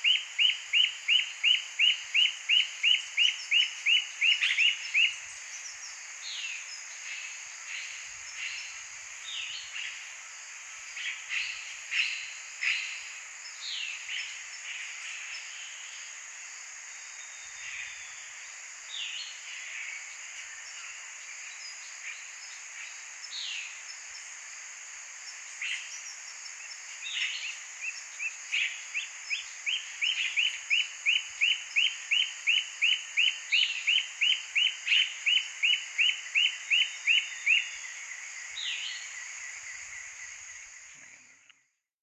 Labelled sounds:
Rufous-capped Nunlet (Nonnula ruficapilla)
- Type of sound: song